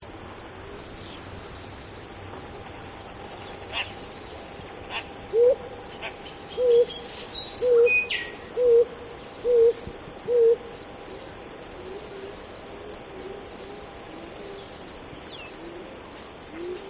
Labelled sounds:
Black-billed Coucal (Centropus bernsteini)
- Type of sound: song
- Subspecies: bernsteini
- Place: Mile 21, Freeport, Papua, Indonesia
- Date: 2002-04-21 07:05